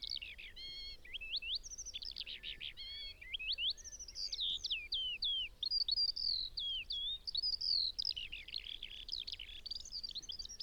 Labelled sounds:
Eurasian Skylark (Alauda arvensis)
- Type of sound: song